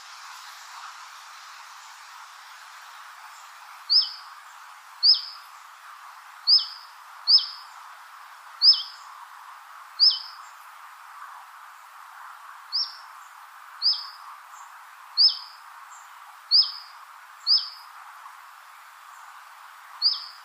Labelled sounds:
Common Chiffchaff (Phylloscopus collybita)
- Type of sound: call